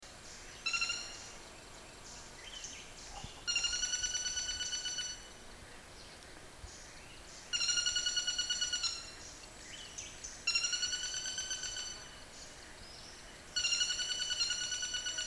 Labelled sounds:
Greater Flameback (Chrysocolaptes guttacristatus)
- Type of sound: song, song (trill)
- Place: Prey Srorng Community Forest, Oddar Meanchey Province, Cambodia
- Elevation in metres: 60
- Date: 2010-11-18 07:45
- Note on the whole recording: response to playback of XC88233